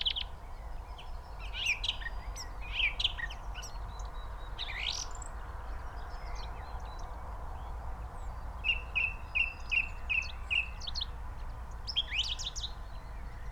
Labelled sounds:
Song Thrush (Turdus philomelos)
- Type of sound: song